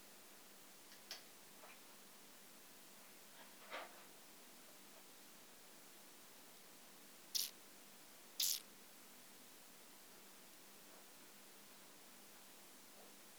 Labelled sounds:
Field Grasshopper (Chorthippus brunneus)
- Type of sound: calling song